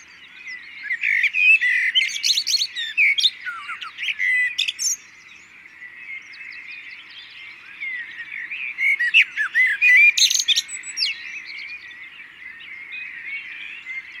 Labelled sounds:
Common Blackbird (Turdus merula)
- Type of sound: song